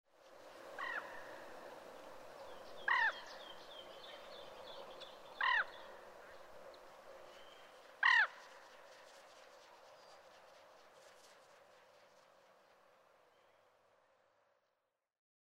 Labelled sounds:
Fan-tailed Raven (Corvus rhipidurus)
- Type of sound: call
- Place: Wadi Darbat, Dhofar, Oman
- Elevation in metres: 280
- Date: 2014-01-03 16:00
- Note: Calls of a bird flying over riverine forest. Age and sex unknown. Recording Equipment: Telinga Pro 7 Stereo Dat Mic, Sounddevices 702